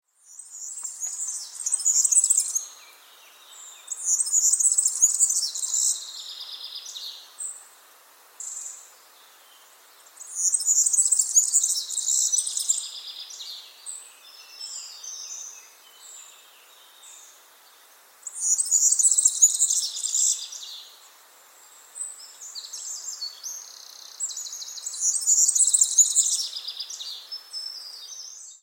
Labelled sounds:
European Serin (Serinus serinus)
- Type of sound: song
- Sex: male
- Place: Pinhal da Gelfa (near Vila Praia de Âncora), Caminha, Viana do Castelo, Portugal
- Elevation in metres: 10
- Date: 2021-06-11 11:40